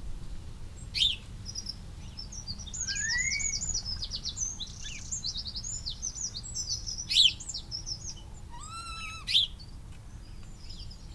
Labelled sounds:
Common Starling (Sturnus vulgaris)